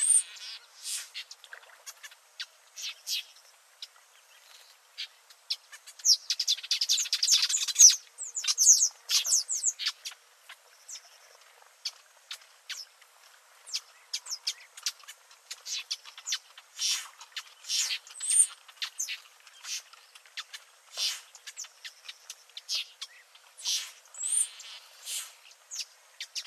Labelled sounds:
Black-headed Weaver (Ploceus melanocephalus)